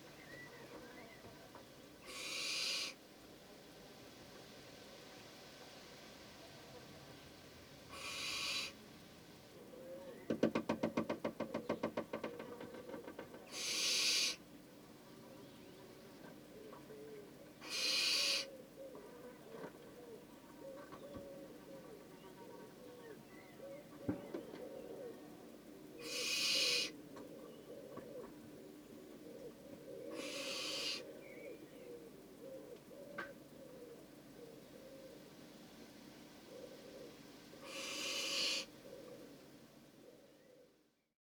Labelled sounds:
Western Barn Owl (Tyto alba)
- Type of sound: begging call